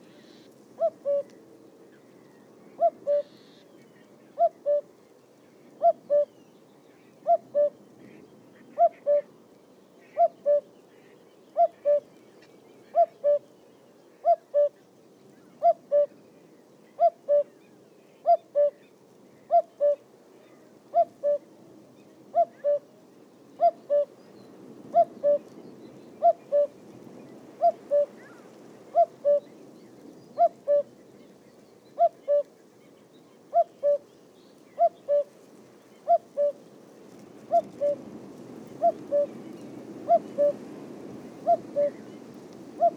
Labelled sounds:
Common Cuckoo (Cuculus canorus)
- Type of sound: song
- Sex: male
- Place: Arrondissement des Sables-d'Olonne (near La Barre-de-Monts), Vendée, Pays de la Loire, La Petite Taillée, France
- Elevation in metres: 0
- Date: 2021-04-18 18:56